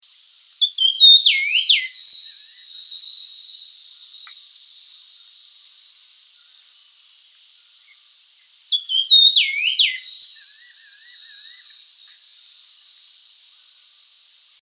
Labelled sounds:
Yunnan Fulvetta (Alcippe fratercula)
- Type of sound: song
- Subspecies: fratercula
- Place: Doi Chiang Dao, Thailand
- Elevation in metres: 550
- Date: 2012-03-28